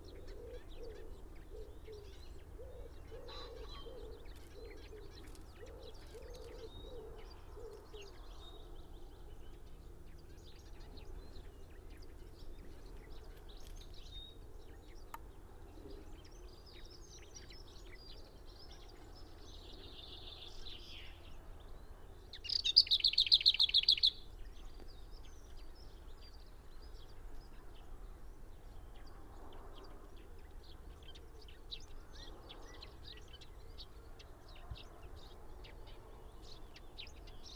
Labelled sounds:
Lesser Whitethroat (Curruca curruca)